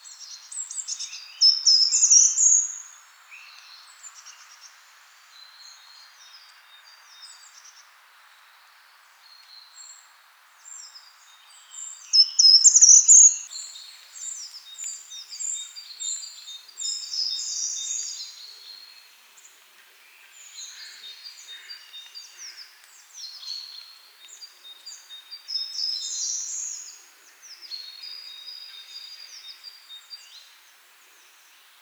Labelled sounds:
Eurasian Treecreeper (Certhia familiaris)
- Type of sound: song
- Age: adult
- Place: NSG Seeholz, Rieden (near Dießen am Ammersee), Landsberg, Upper Bavaria, Bavaria, Germany
- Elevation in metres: 550
- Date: 2024-02-18 09:31
- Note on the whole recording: in the fore- and background two Eurasian Treecreeper sing their little songs. After night-time rain, heavy fog at sunrise, which is slow to lift. The spring snowflakes begin to bloom